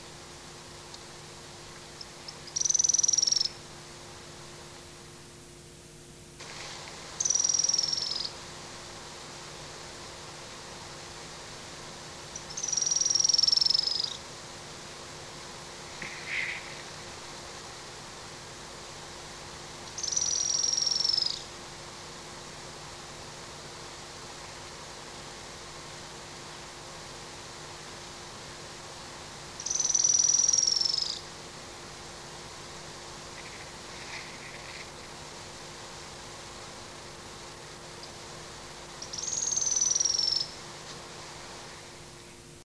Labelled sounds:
White-browed Tit-Spinetail (Leptasthenura xenothorax)
- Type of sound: call